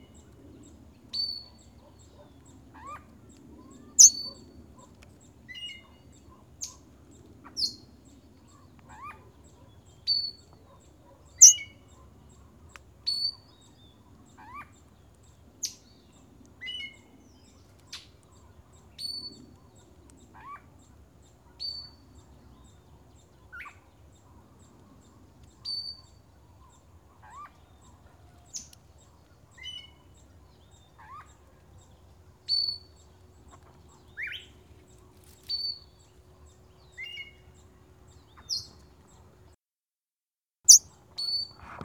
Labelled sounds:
Blue Mockingbird (Melanotis caerulescens)
- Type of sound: alarm call
- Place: Parque Estatal Cerro Punhuato, Mexico
- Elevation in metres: 2200
- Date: 2012-07-08 11:30
- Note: Oak forest/Pine plantation. Same bird as recording XC233740. In responce of myself handling the nestling (Found on the ground below the nest)